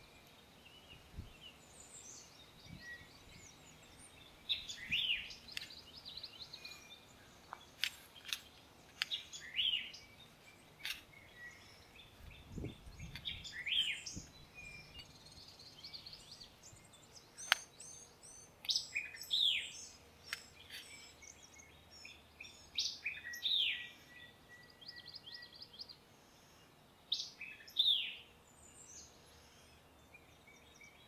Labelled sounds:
White-eyed Vireo (Vireo griseus)
- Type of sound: song